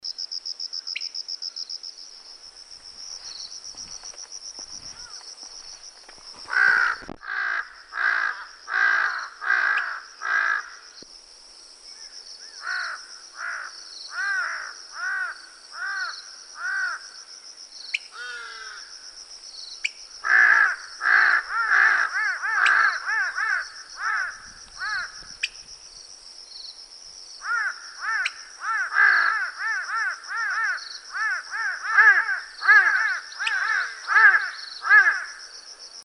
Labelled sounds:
Okinawa Woodpecker (Dendrocopos noguchii)
- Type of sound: call
- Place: 国頭村, 国頭郡, 沖縄県, Japan
- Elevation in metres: 90
- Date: 2003-07-16 13:15
- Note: One may want to debate which species is in the foreground here